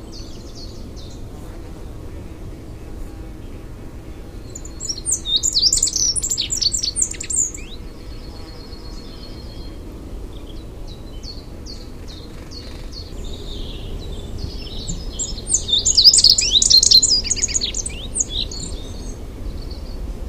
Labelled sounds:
Rock Bunting (Emberiza cia)
- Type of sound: song